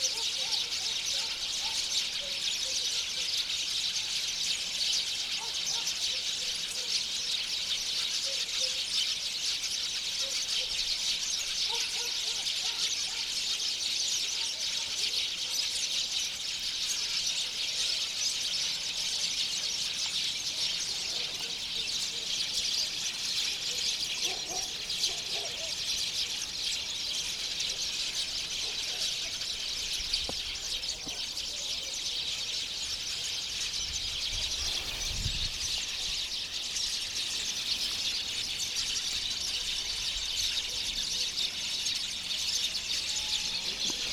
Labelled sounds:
Eurasian Tree Sparrow (Passer montanus)
- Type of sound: song